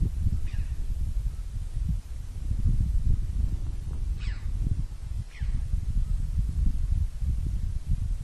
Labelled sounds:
Red-billed Chough (Pyrrhocorax pyrrhocorax)
- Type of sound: flight call
- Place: Montemonaco, Provincia di Ascoli Piceno, Marche, Italy
- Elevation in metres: 2000
- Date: 2012-08-09 19:30